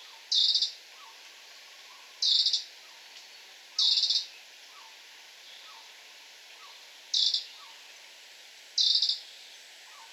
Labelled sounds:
Little Pied Flycatcher (Ficedula westermanni)